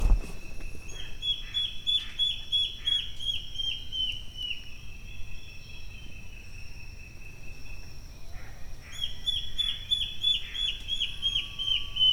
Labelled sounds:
Black-faced Antbird (Myrmoborus myotherinus)
- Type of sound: song
- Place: CICRA, PE, Peru
- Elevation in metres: 350
- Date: 2007-09-27 05:57
- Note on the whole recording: track T1343. Habitat: Terra firme. Weather: humid, cloudy/smoky. Perch height: 1m. Distance to observer: 5m. Id-ed by: Sight. Sex of main vocalizer: M. Number vocalizing: 1